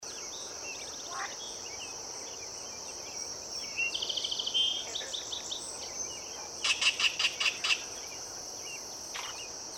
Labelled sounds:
Least Bittern (Ixobrychus exilis)
- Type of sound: call
- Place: Whitemarsh Township (near Fort Washington), Montgomery County, Pennsylvania, United States
- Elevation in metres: 100
- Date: 2019-08-04 05:42
- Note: rack rack rack